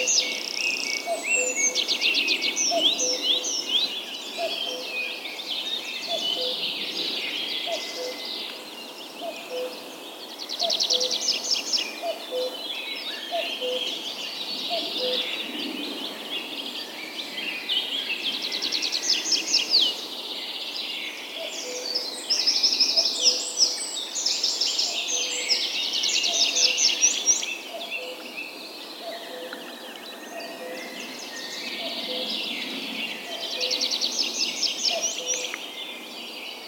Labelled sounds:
Tree Pipit (Anthus trivialis)
- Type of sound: song